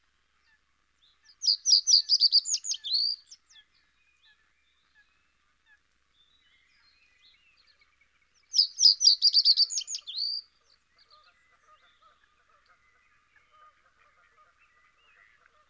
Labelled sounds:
Common Reed Bunting (Emberiza schoeniclus)
- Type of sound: song